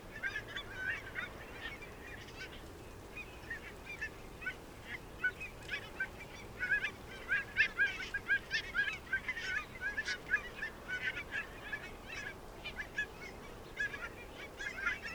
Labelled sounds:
Cackling Goose (Branta hutchinsii)
- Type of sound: call